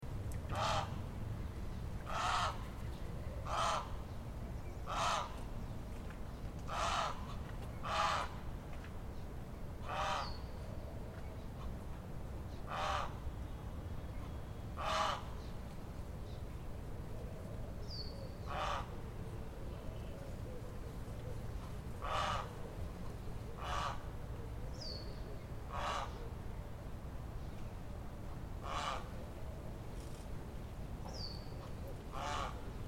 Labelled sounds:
Grey Heron (Ardea cinerea)
- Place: Intaka Island (Century City), Milnerton, Western Cape, South Africa
- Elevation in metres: 20
- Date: 2021-01-09 09:30
- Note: Unedited audio